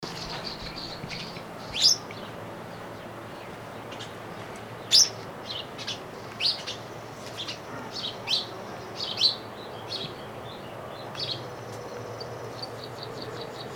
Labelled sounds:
Cape Wagtail (Motacilla capensis)
- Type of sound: call
- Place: Khomas Region, Namibia
- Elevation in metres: 1800
- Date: 2017-02-12 08:30